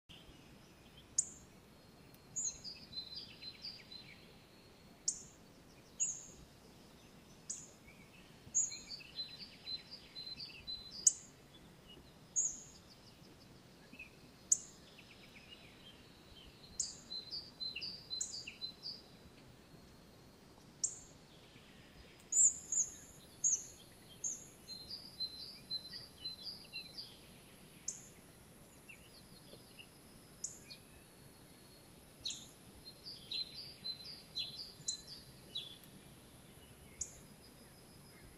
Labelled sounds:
Hawfinch (Coccothraustes coccothraustes)
- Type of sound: call, song
- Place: Dahme-Spreewald (near Heidesee), Brandenburg, Germany
- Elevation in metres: 40
- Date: 2016-05-26 04:55